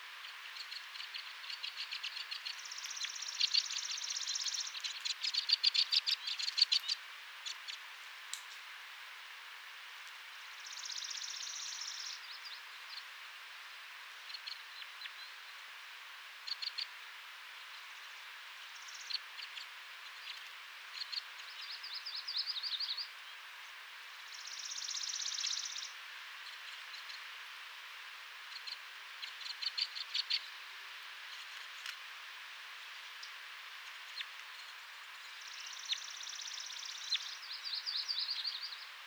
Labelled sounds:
Two-barred Crossbill (Loxia leucoptera)